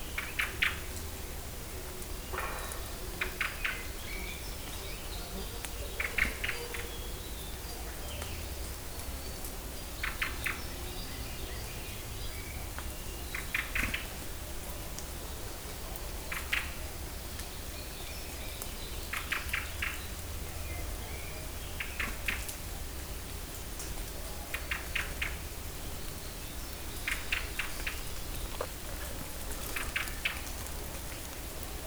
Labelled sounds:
Grey-backed Thrush (Turdus hortulorum)
- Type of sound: alarm call